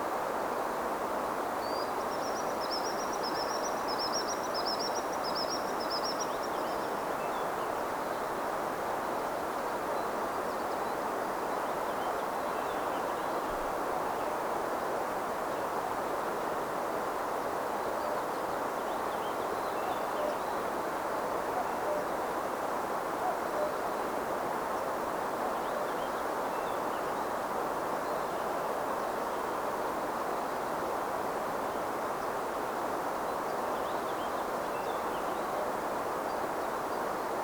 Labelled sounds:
Common Sandpiper (Actitis hypoleucos)
- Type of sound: song